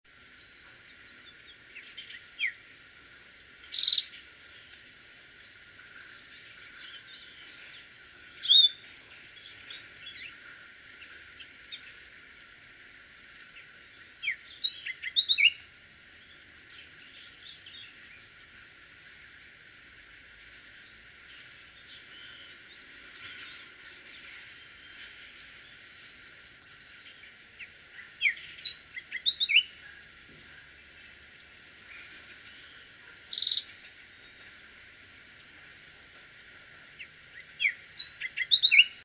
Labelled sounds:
Olivaceous Saltator (Saltator olivascens)
- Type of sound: song
- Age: adult
- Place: Fusagasugá, Cundinamarca, Barrio Manila, Colombia
- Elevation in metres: 1699
- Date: 2018-11-20 10:11